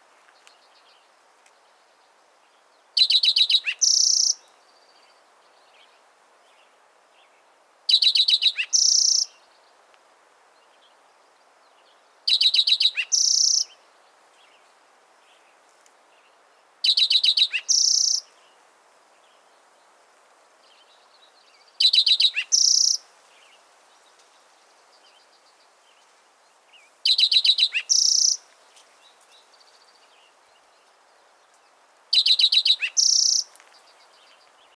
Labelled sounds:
Spotted Towhee (Pipilo maculatus)
- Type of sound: song